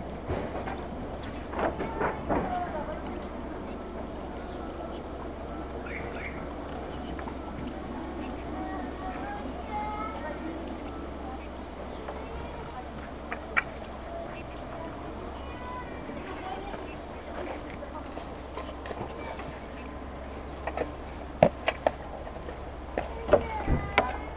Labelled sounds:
Eurasian Blue Tit (Cyanistes caeruleus)
- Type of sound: begging call